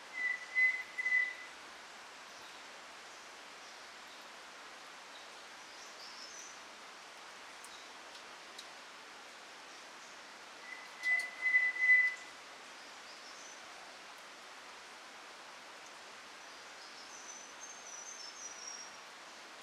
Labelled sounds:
Black Pitohui (Melanorectes nigrescens)
- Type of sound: call